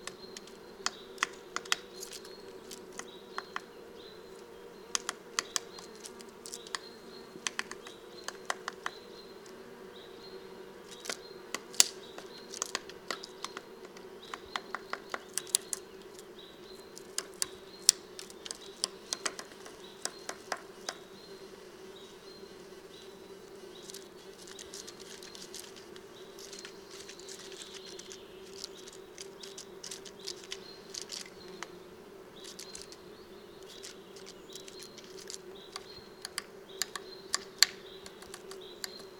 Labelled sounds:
Eurasian Three-toed Woodpecker (Picoides tridactylus)
- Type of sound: feeding